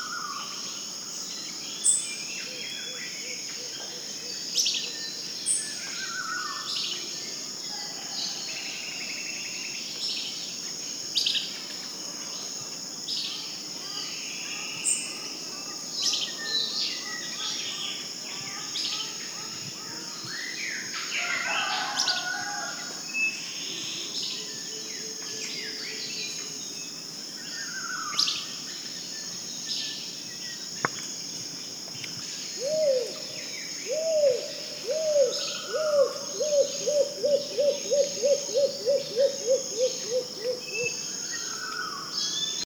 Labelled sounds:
Rose-crowned Fruit Dove (Ptilinopus regina)
- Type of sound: song